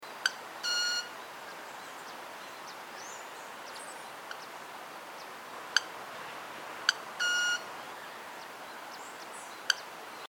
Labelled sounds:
Club-winged Manakin (Machaeropterus deliciosus)
- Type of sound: song
- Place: Buenaventura NR, El Oro, Ecuador
- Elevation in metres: 500
- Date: 2018-03-24